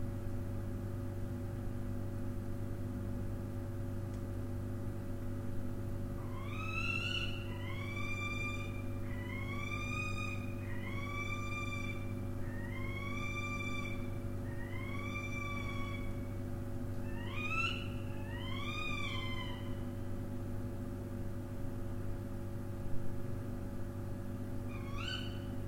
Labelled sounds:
Tawny Owl (Strix aluco)
- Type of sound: call